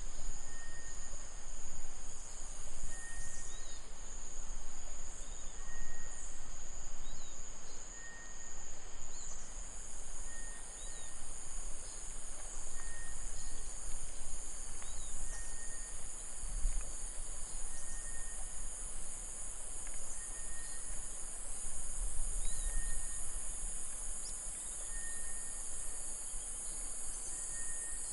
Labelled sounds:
Cinereous Tinamou (Crypturellus cinereus)
- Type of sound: song